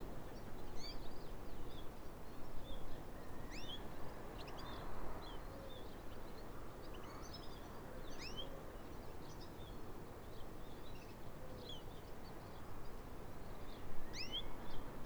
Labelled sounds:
Atlantic Canary (Serinus canaria)
- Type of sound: call, song
- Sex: male
- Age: adult
- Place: Santo António, Portugal
- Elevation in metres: 20
- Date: 2023-04-17 20:11